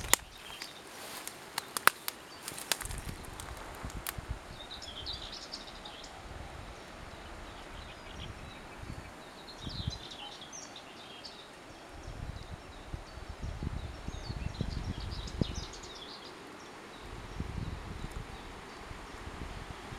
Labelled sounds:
Common Whitethroat (Curruca communis)
- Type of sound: song